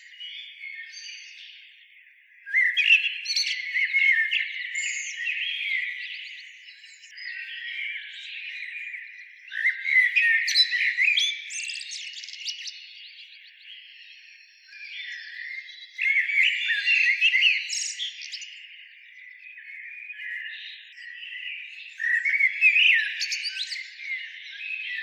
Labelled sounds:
Common Blackbird (Turdus merula)
- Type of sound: song